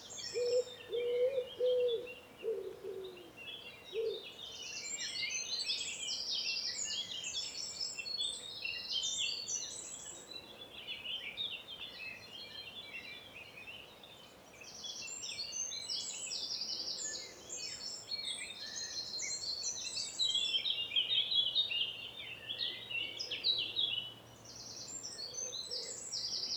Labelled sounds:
Common Wood Pigeon (Columba palumbus)
- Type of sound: song